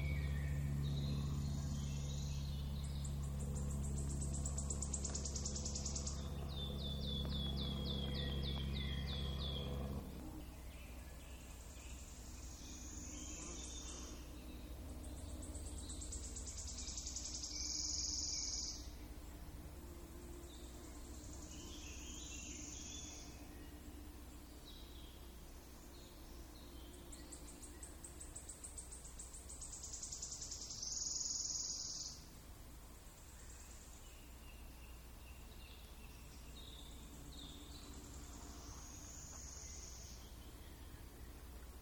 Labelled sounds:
Wood Warbler (Phylloscopus sibilatrix)
- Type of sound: song